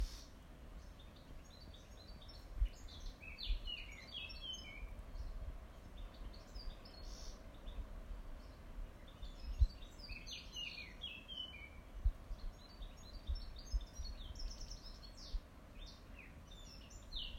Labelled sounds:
European Goldfinch (Carduelis carduelis)
- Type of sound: song
- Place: Terceira Island, Açores, Portugal
- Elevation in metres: 160
- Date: 2019-07-10 21:00